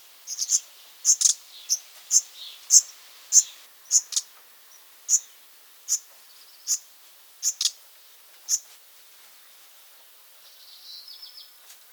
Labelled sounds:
Black Redstart (Phoenicurus ochruros)